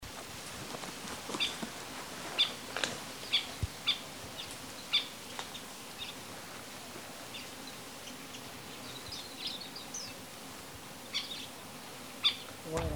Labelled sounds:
Hawaii Elepaio (Chasiempis sandwichensis)
- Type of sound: call
- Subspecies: sandwichensis
- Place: Manuka State Park, Kona coast, Hawai'i (Big, United States
- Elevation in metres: 540
- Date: 2007-03-24 16:05
- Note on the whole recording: Calls from male, one of three individuals in non-native forest